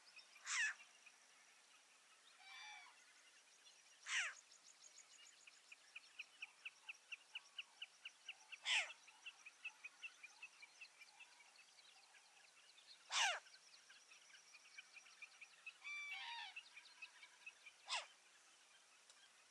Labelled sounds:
Short-eared Owl (Asio flammeus)
- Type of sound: alarm call, flight call
- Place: Lawki Swamp, Biebrza NP, Gm. Trzcianne, moniecki, podlaskie, Poland
- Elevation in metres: 100
- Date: 2020-06-21 06:45